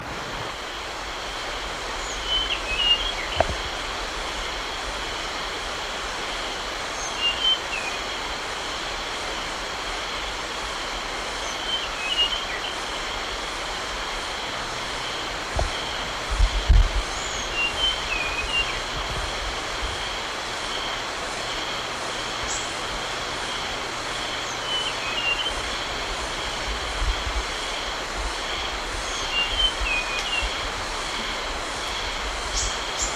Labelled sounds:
Sulawesi Blue Flycatcher (Cyornis omissus)
- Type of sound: song
- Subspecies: omissus
- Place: Sulawesi; Lore Lindu NP, Kamarora, Indonesia
- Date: 2000-04-07
- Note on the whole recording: Previously published on AVoCet as AV5045. Certainty: 100%. ID determined by: not specifically indicated; recordist normally sees birds recorded and indicates if any question. GPS: Xeno-canto